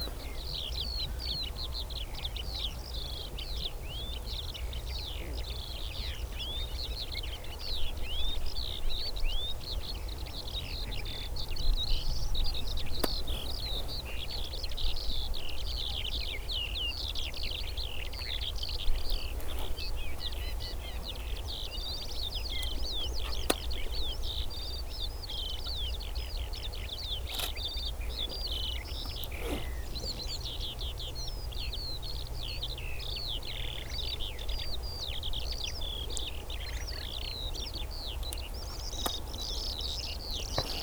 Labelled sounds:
Eurasian Skylark (Alauda arvensis)
- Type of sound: song